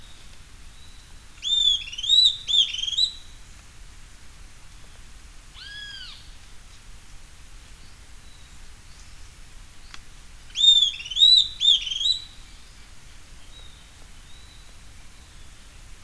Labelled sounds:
Southern Antpipit (Corythopis delalandi)
- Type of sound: song
- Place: Carmo road, Rio de Janeiro, Brazil
- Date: 2004-07-28 06:45
- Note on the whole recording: ID certainty 100%. (Archiv. tape 325 side A track 34 seq. A)